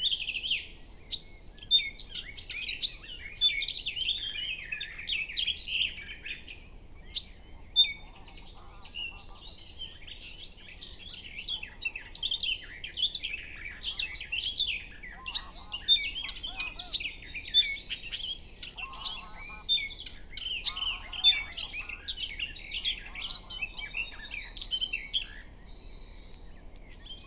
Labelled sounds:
Blyth's Reed Warbler (Acrocephalus dumetorum)
- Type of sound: song